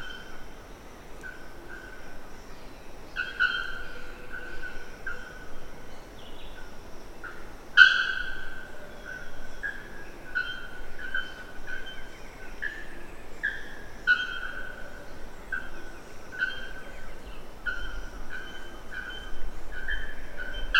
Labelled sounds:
Bare-throated Bellbird (Procnias nudicollis)
- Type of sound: song